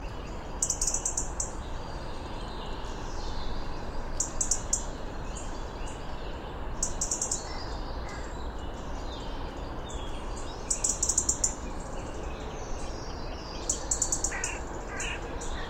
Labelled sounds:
European Robin (Erithacus rubecula)
- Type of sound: call
- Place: Valle du Gesvres entre pont de Massigné y Pont de Forges, La Chapelle-sur-Erdre, Loire-Atlantique, Pays de la Loire, France
- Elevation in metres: 20
- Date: 2016-01-06 08:00